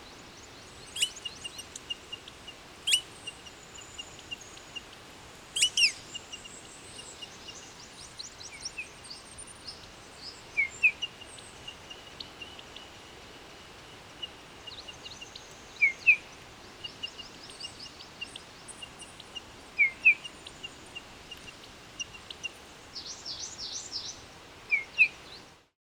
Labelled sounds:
Orange Bullfinch (Pyrrhula aurantiaca)
- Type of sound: call